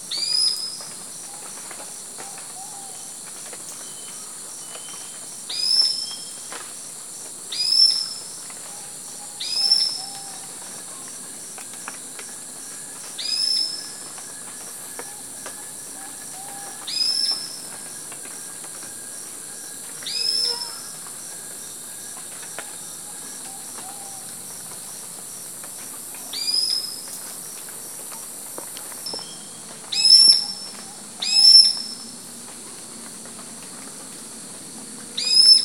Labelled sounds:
Semiplumbeous Hawk (Leucopternis semiplumbeus)
- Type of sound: call